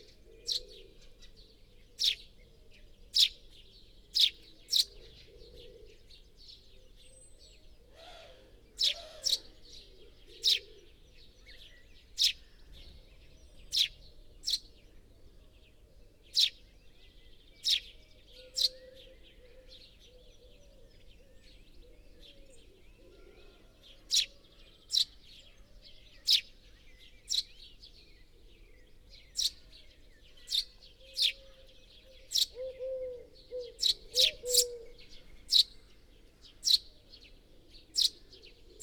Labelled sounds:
Eurasian Tree Sparrow (Passer montanus)
- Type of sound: call